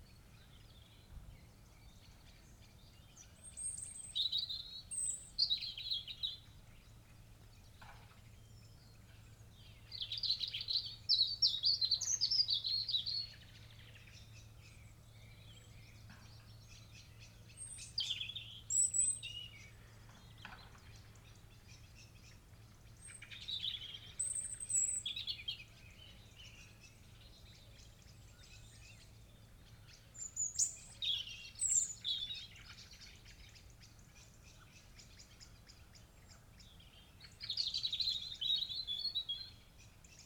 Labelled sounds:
European Robin (Erithacus rubecula)
- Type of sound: song